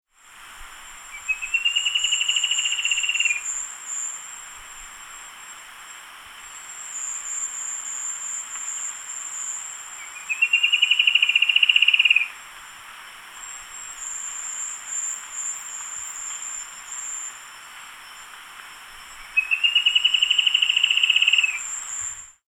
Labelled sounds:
Pygmy Antwren (Myrmotherula brachyura)
- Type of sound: song
- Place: ACTS Explornapo, Loreto, Peru
- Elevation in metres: 120
- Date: 2010-07-23 10:00